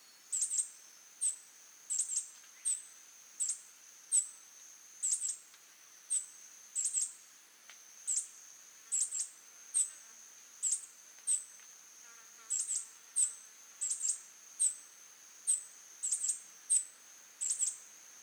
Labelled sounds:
Great-billed Hermit (Phaethornis malaris)
- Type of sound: song